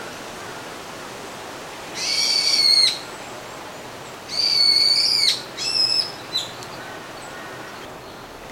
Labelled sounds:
Brown-eared Bulbul (Hypsipetes amaurotis)
- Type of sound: call
- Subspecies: amaurotis
- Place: Jeolmul Natural Recreation Forest, Jeju-do, South Korea
- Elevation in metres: 550
- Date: 2016-08-29 07:30